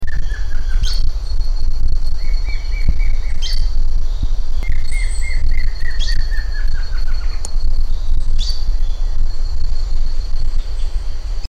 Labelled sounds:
Plain-winged Antwren (Myrmotherula behni)
- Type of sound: Call
- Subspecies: behni
- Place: Wildsumaco, 5km NW Guagua Sumaco, Napo, Ecuador
- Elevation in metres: 1200
- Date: 2008-05-24 9:00
- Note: A pair (see photos)